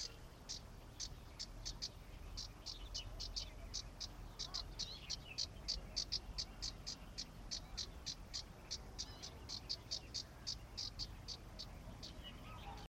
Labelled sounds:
Aberrant Bush Warbler (Horornis flavolivaceus)
- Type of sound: call